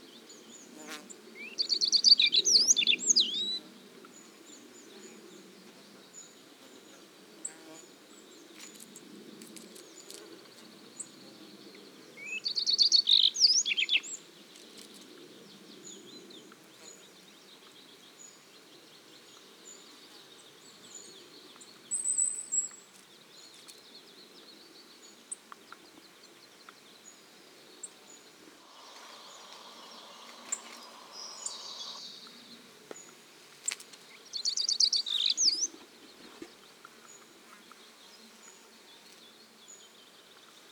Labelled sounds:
Yellow-browed Bunting (Emberiza chrysophrys)